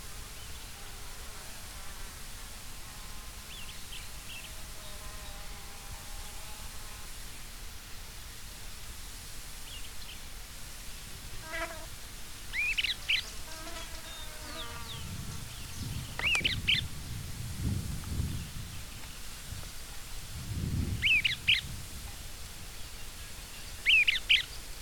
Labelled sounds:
Lesser Wagtail-Tyrant (Stigmatura napensis)
- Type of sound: duet